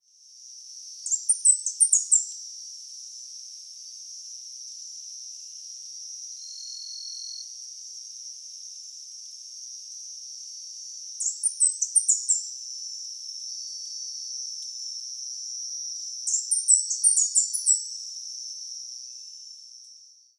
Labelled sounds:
Orange-billed Sparrow (Arremon aurantiirostris)
- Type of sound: song
- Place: Provincia de Puntarenas; San Vito, Costa Rica
- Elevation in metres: 1000
- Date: 2016-11-22 18:00
- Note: dusk song; Field Number: CR2016 JRS 44; Same individual as XC403948; Habitat: hillside with ferns and second growth